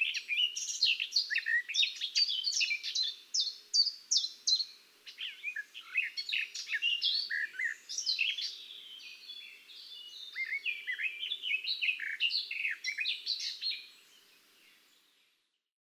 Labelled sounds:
Garden Warbler (Sylvia borin)
- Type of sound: song